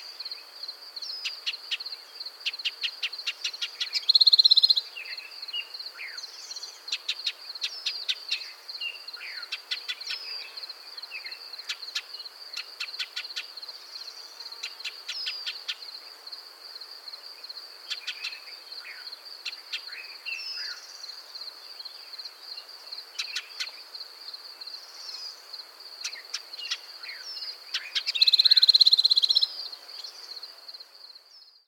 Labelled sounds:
Shining Sunbird (Cinnyris habessinicus)